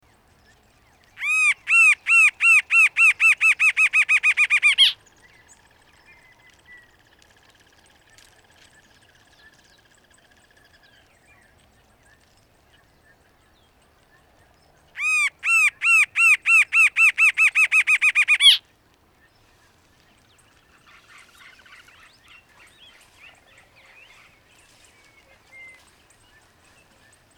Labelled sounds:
Rufous-winged Antshrike (Thamnophilus torquatus)
- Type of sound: song
- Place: Agua Fria Road, Chapada dos Guimaraes, MT, Brazil
- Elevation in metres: 300
- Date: 2012-10-04 09:10
- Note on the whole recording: song from a male bird (different individual than in XC116394), perched near the top of a large bush in dry forest in response to playback